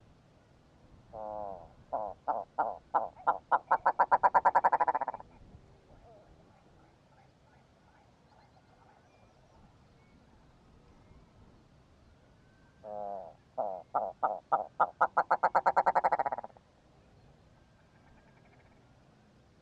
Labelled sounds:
Willow Ptarmigan (Lagopus lagopus)
- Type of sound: call
- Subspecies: scotica
- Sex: male
- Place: Northumberland, United Kingdom
- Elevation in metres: 340
- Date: 2015-03-25 07:00
- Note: perch call